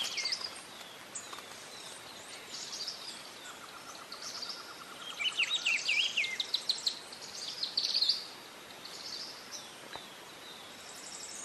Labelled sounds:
Rufous-browed Peppershrike (Cyclarhis gujanensis)
- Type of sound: song